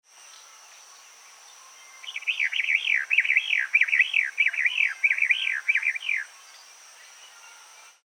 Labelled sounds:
Brown-crowned Tchagra (Tchagra australis)
- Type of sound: song
- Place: Bunyangabu, Kabarole, Western Region, Uganda
- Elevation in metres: 1300
- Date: 2015-03-04 10:17